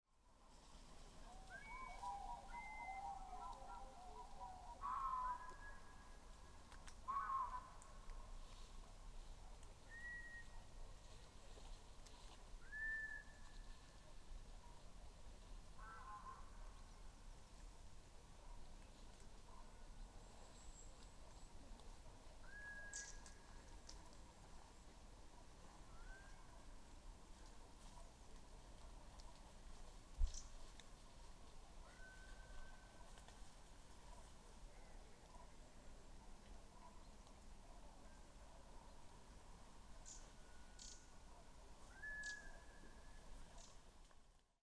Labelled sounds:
Eurasian Curlew (Numenius arquata)
- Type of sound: call
- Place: Akcja Siemianowka Bird Ringing Station (near Siemianowka), Podlaskie Voivodeship, Poland
- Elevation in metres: 150
- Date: 2020-10-25 06:00